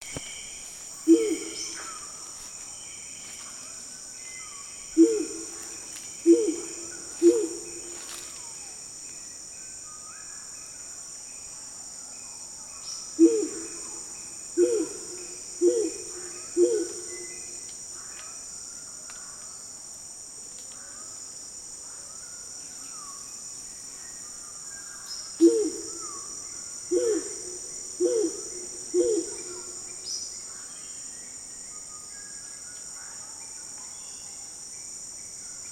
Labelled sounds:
Ivory-billed Coucal (Centropus menbeki)
- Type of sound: song
- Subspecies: menbeki
- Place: Klasow Valley, Sorong, Papua Barat, Indonesia
- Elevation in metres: 100
- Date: 2017-11-03